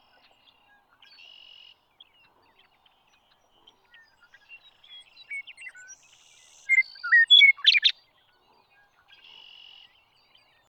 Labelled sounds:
Western Meadowlark (Sturnella neglecta)
- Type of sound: song